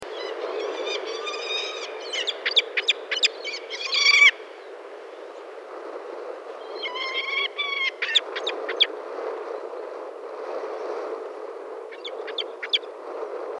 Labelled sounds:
Peregrine Falcon (Falco peregrinus)
- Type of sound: calls of disputing male and female
- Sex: female, male
- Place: Ameland, Netherlands
- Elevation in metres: 0
- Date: 2010-10-10 07:58
- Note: Nice! Best I have, strong wind